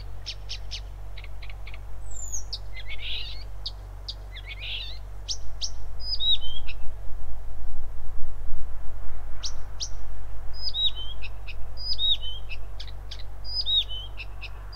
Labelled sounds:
Blyth's Reed Warbler (Acrocephalus dumetorum)